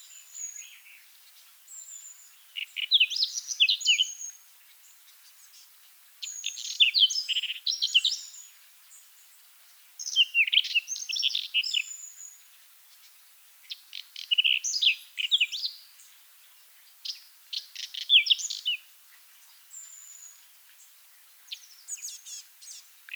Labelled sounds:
Whinchat (Saxicola rubetra)
- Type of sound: song